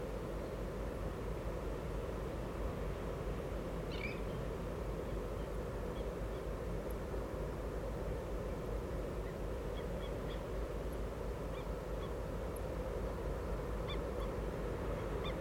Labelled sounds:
Sandwich Tern (Thalasseus sandvicensis)
- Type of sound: nocturnal flight call
- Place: Devesa de L'Albufera, Valencia, Spain
- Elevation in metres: 0
- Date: 2023-05-22 04:30